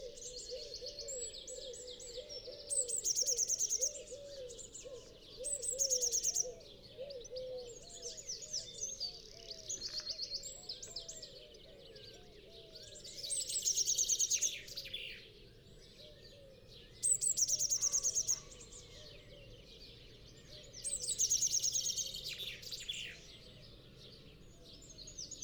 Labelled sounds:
Eurasian Blue Tit (Cyanistes caeruleus)
- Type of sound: song
- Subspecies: obscurus
- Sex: male
- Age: adult
- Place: Ryedale District (near Helperthorpe), North Yorkshire, England, United Kingdom
- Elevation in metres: 80
- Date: 2020-04-24 05:27
- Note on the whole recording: Blue tit song ... dpa 4060s in parabolic to MixPre3 ... not filtered ... background noise